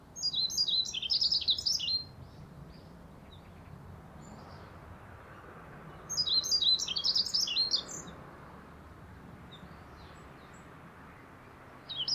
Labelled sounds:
Yellow-throated Bunting (Emberiza elegans)
- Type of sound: song
- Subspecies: elegans
- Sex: male
- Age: adult
- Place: Cheju, Jeju-do, South Korea
- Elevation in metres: 170
- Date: 2024-03-19 07:00
- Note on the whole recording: Recorded with ZOOM H1 handy recorder. A male was sitting at the top of a leafless tree and singing. There was a bourn nearby. I did some noise correction